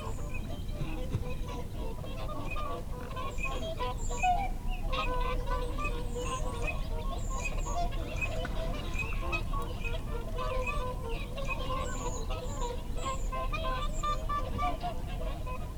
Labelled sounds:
Whooper Swan (Cygnus cygnus)